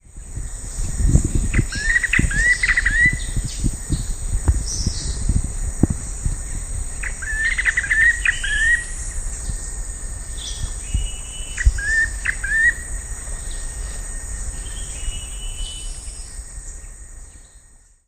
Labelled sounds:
Rufous-tailed Tailorbird (Orthotomus sericeus)
- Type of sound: song
- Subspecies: hesperius
- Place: Johor, Panti Forest Reserve, Malaysia
- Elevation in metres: 30
- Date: 2012-11-25 08:00